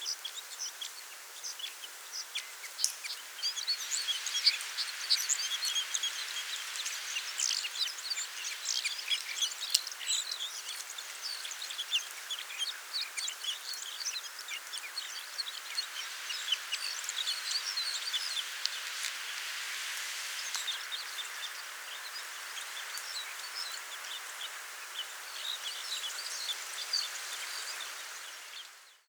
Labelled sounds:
Parrot Crossbill (Loxia pytyopsittacus)